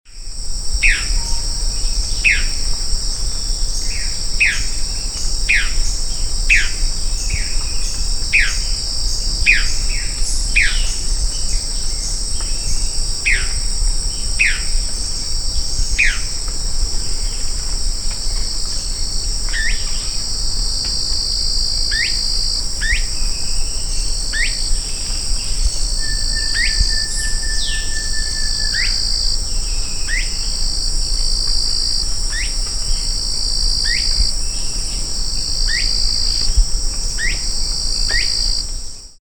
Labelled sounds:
Saturnine Antshrike (Thamnomanes saturninus)
- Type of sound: call
- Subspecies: huallagae
- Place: Madre Selva, Loreto, Peru
- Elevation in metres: 100
- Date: 2009-05-03 8:30